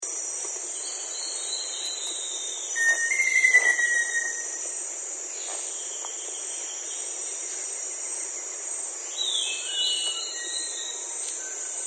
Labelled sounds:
Black-faced Antthrush (Formicarius analis)
- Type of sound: song
- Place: Pousada Rio Azul, PA, Brazil
- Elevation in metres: 220
- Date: 2007-10-05 07:37